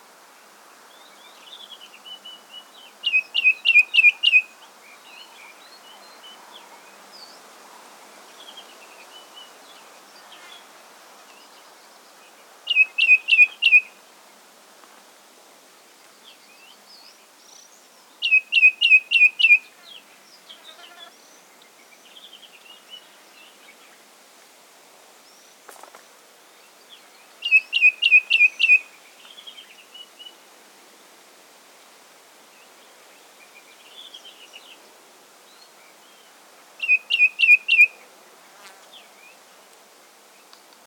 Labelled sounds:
Ashy Tit (Melaniparus cinerascens)
- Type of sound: song